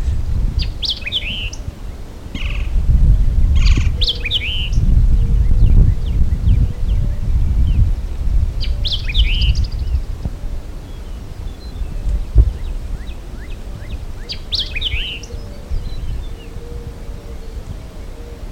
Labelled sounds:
White-eyed Vireo (Vireo griseus)
- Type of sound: song